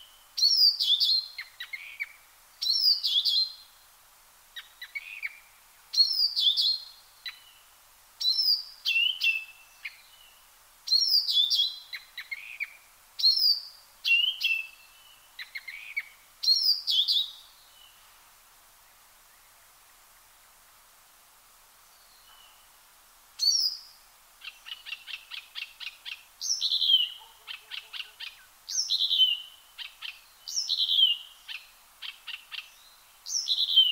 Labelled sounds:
Blyth's Reed Warbler (Acrocephalus dumetorum)